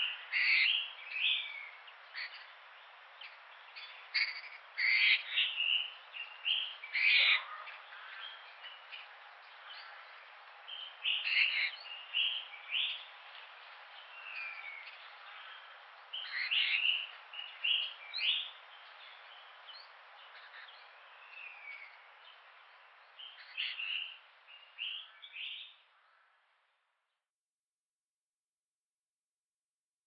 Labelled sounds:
Blackcap Babbler (Turdoides reinwardtii)
- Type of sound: song
- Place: Serrekunda, Kanifing Municipal Council, West Coast Region, Gambia
- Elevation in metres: 10
- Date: 2018-10-18 06:55